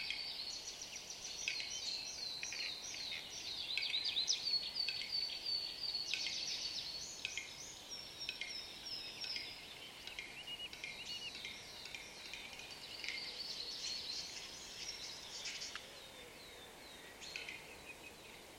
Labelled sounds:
Western Capercaillie (Tetrao urogallus)
- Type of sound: song